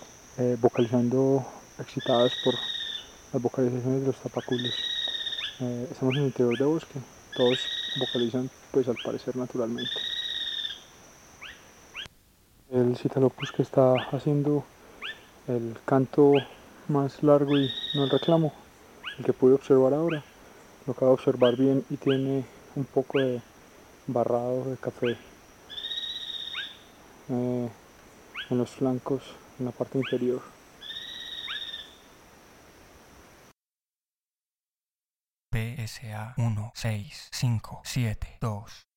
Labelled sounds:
Spillmann's Tapaculo (Scytalopus spillmanni)
- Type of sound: song